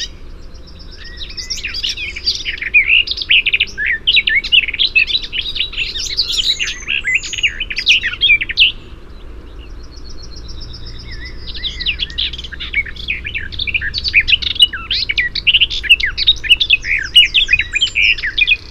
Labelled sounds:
Garden Warbler (Sylvia borin)
- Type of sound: song